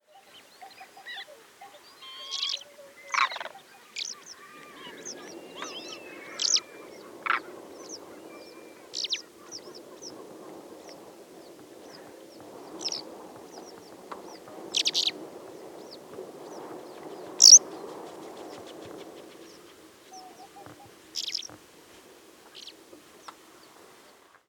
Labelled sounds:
Black Lark (Melanocorypha yeltoniensis)
- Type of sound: flight call
- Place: Lake Saumalkol, Korgalzhyn District, Akmola Province, Kazakhstan
- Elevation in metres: 320
- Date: 2018-09-03 09:00